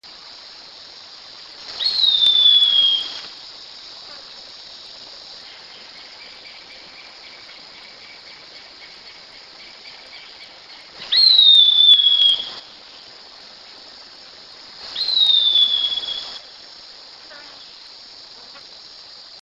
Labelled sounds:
Short-tailed Hawk (Buteo brachyurus)
- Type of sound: flight call
- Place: Reserva Natural da Vale - Linhares, Espirito Santo, Brazil
- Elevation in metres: 50
- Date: 2009-01-21 10:20
- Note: two individuals flying with Cathartes aura